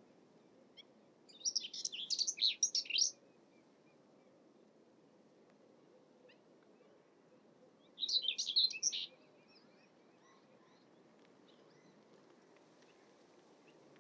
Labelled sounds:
Common Whitethroat (Curruca communis)
- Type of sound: song